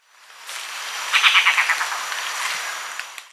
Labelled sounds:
Red-bearded Bee-eater (Nyctyornis amictus)
- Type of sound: song
- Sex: male
- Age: adult
- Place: Genting Highlands, Bentong, Selangor, Malaysia
- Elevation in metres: 1700
- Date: 2018-07-28 09:30